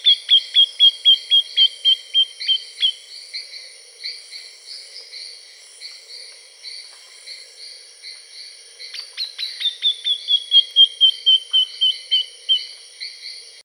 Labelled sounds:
Black-tailed Leaftosser (Sclerurus caudacutus)
- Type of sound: song